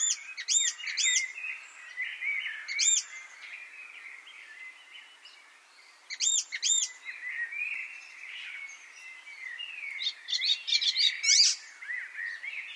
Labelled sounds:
Icterine Warbler (Hippolais icterina)
- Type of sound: song